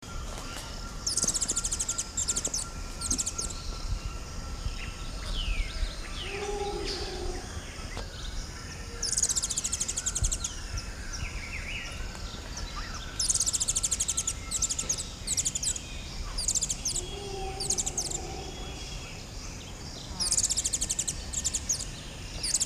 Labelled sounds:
Mangrove Hummingbird (Amazilia boucardi)
- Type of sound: call
- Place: Playa Azul, Tarcoles, Puntarenas, Costa Rica
- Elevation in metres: 0
- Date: 2009-04-02
- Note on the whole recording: A calling female plumaged bird perched at 7 to 8 mts distance agitated by pygmy-owl. First ever published recording for A. boucardi